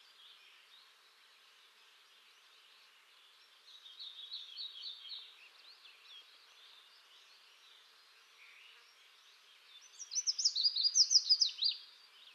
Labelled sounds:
Red-faced Warbler (Cardellina rubrifrons)
- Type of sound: song